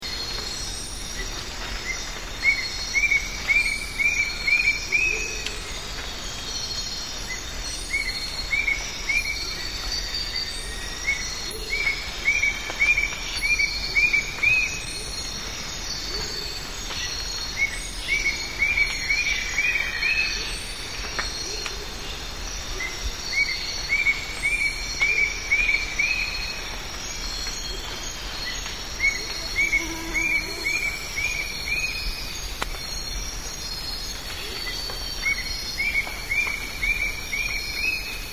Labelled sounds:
Bright-rumped Attila (Attila spadiceus)
- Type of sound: song
- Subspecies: spadiceus
- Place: Km 6 on road to Warnes, Riberalta, Beni, Bolivia
- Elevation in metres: 135
- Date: 1994-03-30 6:15